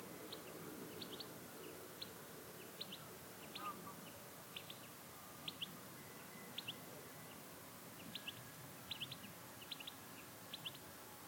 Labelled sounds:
European Goldfinch (Carduelis carduelis)
- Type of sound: flight call
- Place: Kalmthout, Antwerpen, Vlaanderen, Belgium
- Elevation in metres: 20
- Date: 2020-11-05 02:00